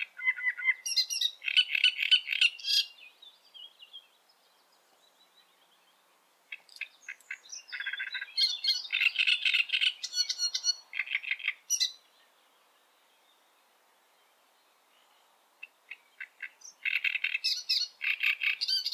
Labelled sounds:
Great Reed Warbler (Acrocephalus arundinaceus)
- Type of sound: song